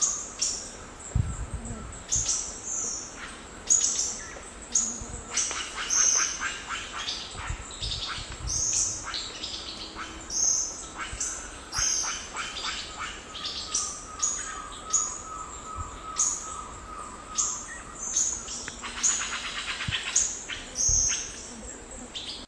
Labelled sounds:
Olive-green Tanager (Orthogonys chloricterus)
- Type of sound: song